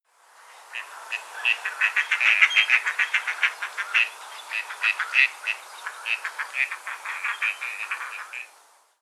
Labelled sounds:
Gadwall (Mareca strepera)
- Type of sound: flight call
- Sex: female, male
- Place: Arnhem, Arnhem, Gelderland, Netherlands
- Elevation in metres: 10
- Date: 2019-02-20 01:24